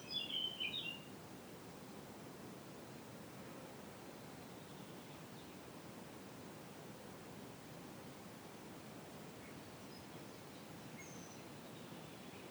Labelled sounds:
Eurasian Blackcap (Sylvia atricapilla)